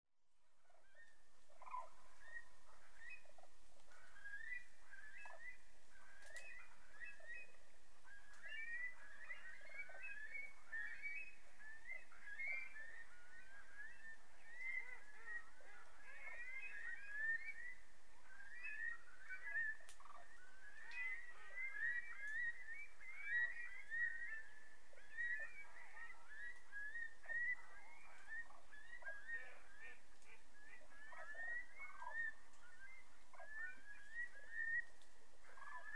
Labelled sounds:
Eurasian Curlew (Numenius arquata)
- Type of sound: call, flight call
- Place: Akcja Siemianowka Bird Ringing Station (near Siemianowka), Podlaskie Voivodeship, Poland
- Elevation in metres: 150
- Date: 2020-09-21 04:00
- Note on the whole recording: Recorded with Wildlife Acousitcs SM4